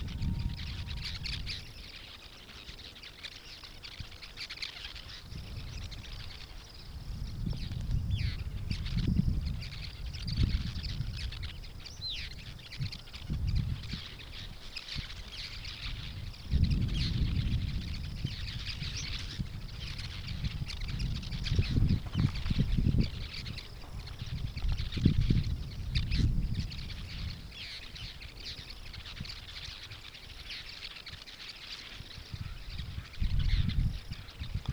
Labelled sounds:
South African Cliff Swallow (Petrochelidon spilodera)
- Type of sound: call